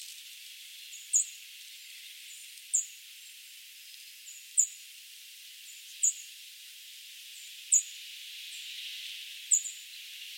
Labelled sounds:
American Tree Sparrow (Spizelloides arborea)
- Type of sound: call
- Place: Peterborough, Peterborough County, Ontario, Canada
- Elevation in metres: 220
- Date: 2014-10-30 08:00